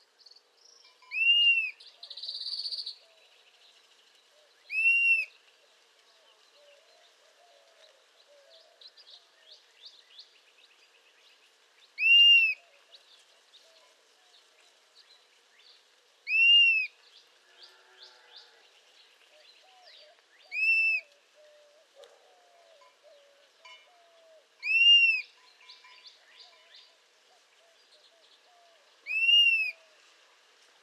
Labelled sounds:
Dusky-capped Flycatcher (Myiarchus tuberculifer)
- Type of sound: call